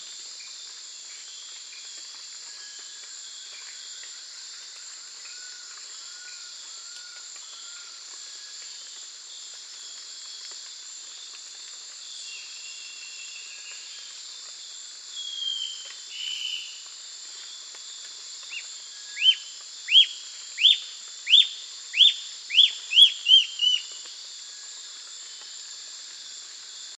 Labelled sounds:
Olivaceous Woodcreeper (Sittasomus griseicapillus)
- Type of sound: song